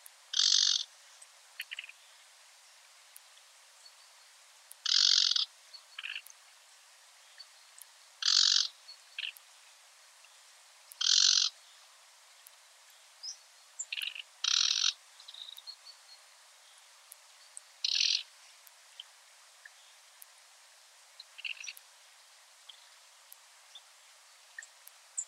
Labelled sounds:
Marsh Warbler (Acrocephalus palustris)
- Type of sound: call